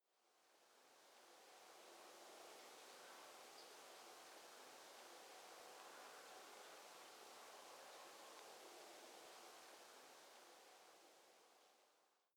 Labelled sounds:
Ortolan Bunting (Emberiza hortulana)
- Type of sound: flight call, nocturnal flight call
- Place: Arnhem, Arnhem, Gelderland, Netherlands
- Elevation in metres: 10
- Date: 2018-09-07 03:49
- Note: not the best recording but with headphones you'll hear a typical two-tone flight call on 5khz and 4Khz at: 0:03 and 0:07